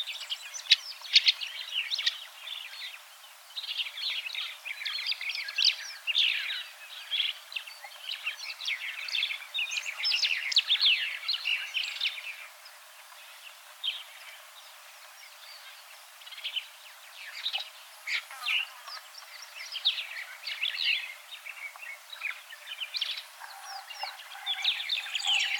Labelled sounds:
South African Cliff Swallow (Petrochelidon spilodera)
- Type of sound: call